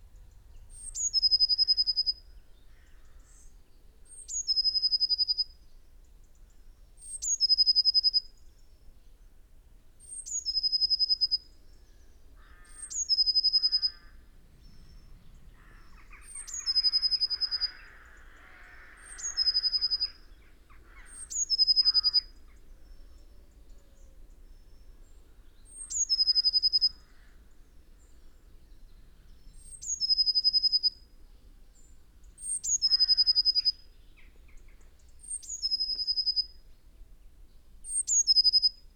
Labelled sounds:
Eurasian Blue Tit (Cyanistes caeruleus)
- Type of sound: call